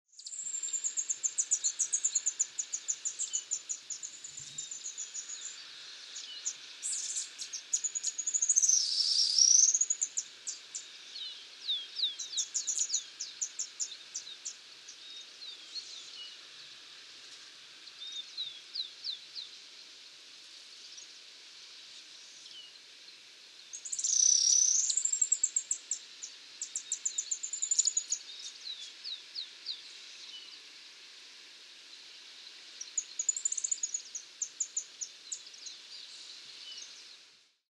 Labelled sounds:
Cream-winged Cinclodes (Cinclodes albiventris)
- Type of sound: song
- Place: Beyond El Infiernillo pass between Tafi del Valle and Amaicha del Valle, Tucuman, Argentina
- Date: 2013-10-13 08:00